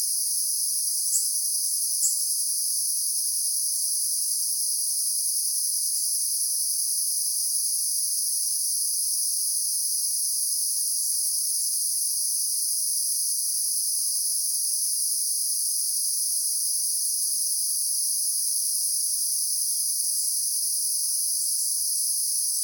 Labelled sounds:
Black-and-white Warbler (Mniotilta varia)
- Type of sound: call
- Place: Hawk Rise Sanctuary (near Linden), Union County, New Jersey, United States
- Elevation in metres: 0
- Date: 2019-09-09 07:00
- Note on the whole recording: Dzit